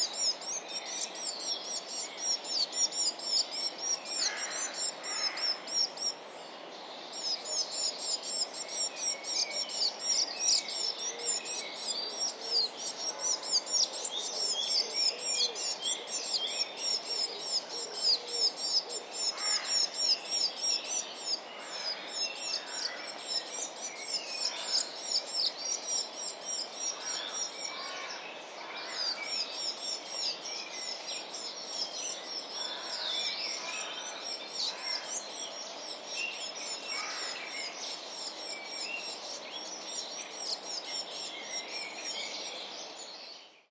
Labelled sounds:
Eurasian Blue Tit (Cyanistes caeruleus)